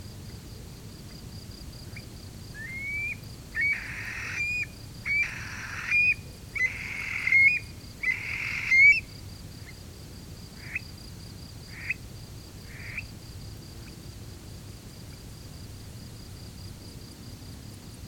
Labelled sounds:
Eurasian Stone-curlew (Burhinus oedicnemus)
- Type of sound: song
- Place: Province de Boulemane, Fès-Meknès, Morocco
- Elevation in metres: 950
- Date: 2020-05-03 20:00